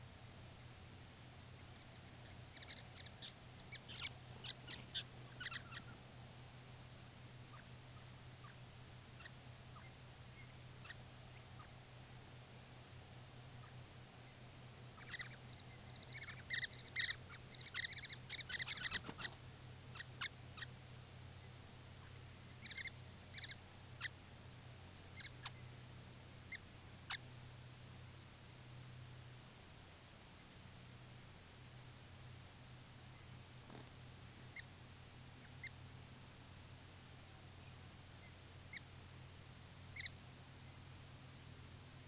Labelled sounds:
Painted Finch (Emblema pictum)
- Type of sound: call, flight call
- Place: Mt.Gillen, Macdonnell Shire, Northern Territory, Australia
- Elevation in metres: 900
- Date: 2014-05-02 06:00
- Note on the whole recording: Extracted from long automated Songmeter deployment. Unit placed on small rock exposure in an expanse of old growth spinifex. Painted finch common at this site. Note: no water at this site so birds not drinking there. Birds seem to land beside recorder